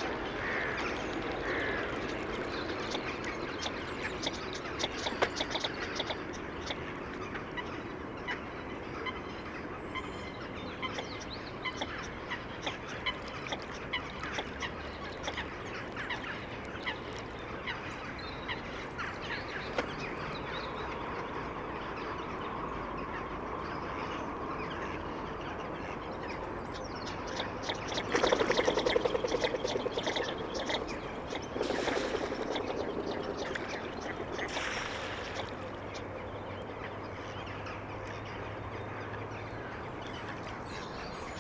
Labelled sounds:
Northern Shoveler (Spatula clypeata)
- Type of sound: call